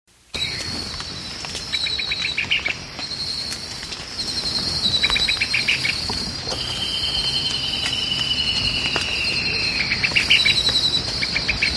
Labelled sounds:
Yellow Tyrannulet (Capsiempis flaveola)
- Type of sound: song
- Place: Cristalino Jungle Lodge, MT, Brazil
- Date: 2001-05-06 5:47